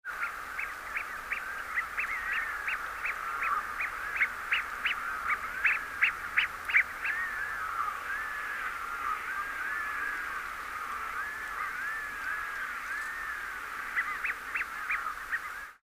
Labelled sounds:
Ring-necked Duck (Aythya collaris)
- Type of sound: call
- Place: Northampton (near Southampton), Bucks County, Pennsylvania, United States
- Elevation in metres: 40
- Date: 2014-03-23 13:30
- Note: group of males with a female, Redhead-like weeoo calls 7-13s